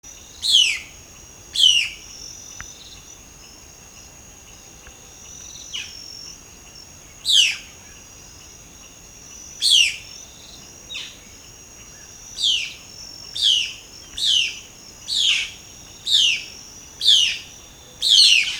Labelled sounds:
Violaceous Jay (Cyanocorax violaceus)
- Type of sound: call
- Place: La Candelaria, vereda El Guira (Tauramena, Casanare), Colombia
- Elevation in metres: 190
- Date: 2015-04-28 05:26